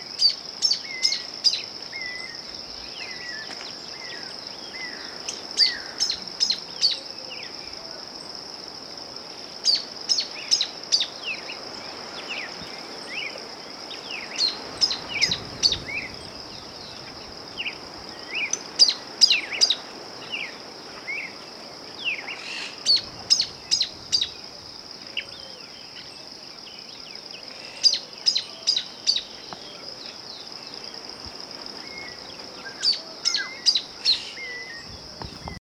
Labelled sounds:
Little Thornbird (Phacellodomus sibilatrix)
- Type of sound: song